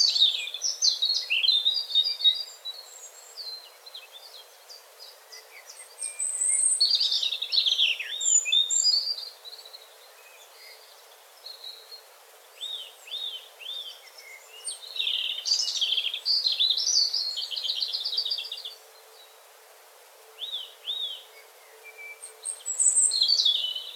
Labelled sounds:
European Robin (Erithacus rubecula)